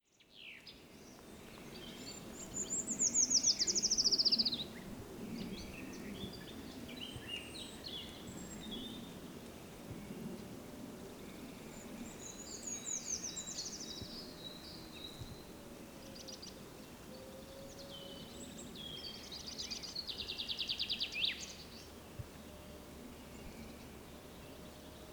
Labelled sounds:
Eurasian Treecreeper (Certhia familiaris)
- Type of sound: song
- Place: Naturpark Stromberg-Heuchelberg, Baden-Württemberg, Germany
- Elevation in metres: 400
- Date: 2017-04-11 16:40
- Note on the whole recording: A second singer in background. Mixed forest